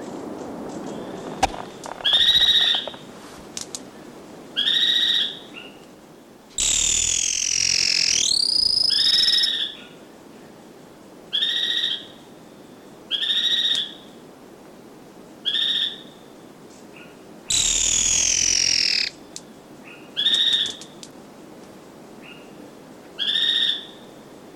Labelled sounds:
Rufous-headed Pygmy Tyrant (Pseudotriccus ruficeps)
- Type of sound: call